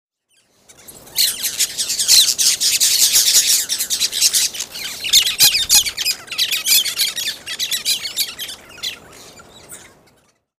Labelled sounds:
Plain Parakeet (Brotogeris tirica)
- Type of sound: call
- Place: Guarau, Peruibe, Sao Paulo, Brazil
- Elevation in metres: 75
- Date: 2021-06-13 07:12
- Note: Unfiltered ruckus at feeder with a dozen birds present